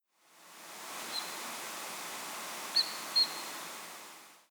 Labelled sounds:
Eurasian Coot (Fulica atra)
- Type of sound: nocturnal flight call
- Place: Cordes-sur-Ciel, Tarn, Occitanie, France
- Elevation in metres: 280
- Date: 2020-03-18 00:30